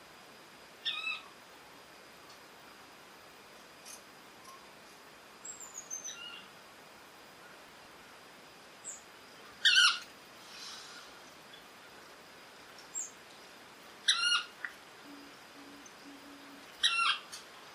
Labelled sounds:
Narrow-billed Woodcreeper (Lepidocolaptes angustirostris)